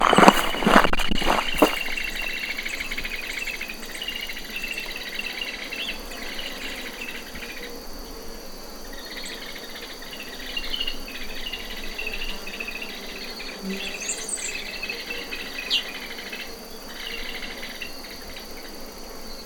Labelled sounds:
Russet-crowned Crake (Rufirallus viridis)
- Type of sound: song
- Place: Pucapamba (near La Balza), Chinchipe, Zamora Chinchipe, Ecuador
- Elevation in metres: 950
- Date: 2021-11-20 09:00